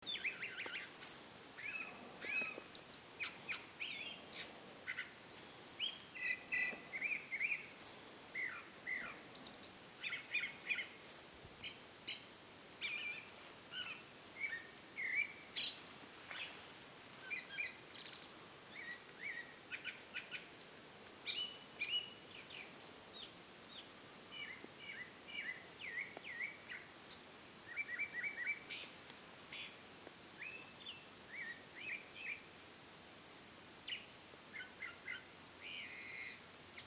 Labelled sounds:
Pale-breasted Thrush (Turdus leucomelas)
- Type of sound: song
- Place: Palma Sola, Santa Catarina, Brazil
- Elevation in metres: 850
- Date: 2013-09-11 17:30